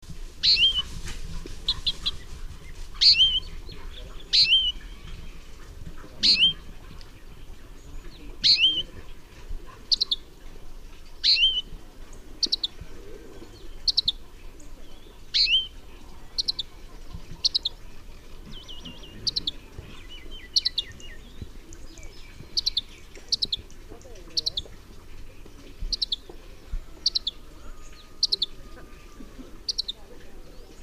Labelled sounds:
Yellow-breasted Greenfinch (Chloris spinoides)
- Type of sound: call
- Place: Maenam Wildlife Sanctuary, Sikkim, India
- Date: 2006-01-30